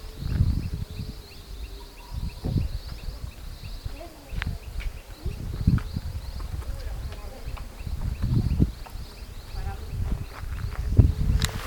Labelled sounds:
Black-capped Swallow (Atticora pileata)
- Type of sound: flight call
- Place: Finca El Pilar, San Cristobal El Bajo, Sacatepequez, Guatemala
- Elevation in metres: 1700
- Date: 2016-12-04 11:00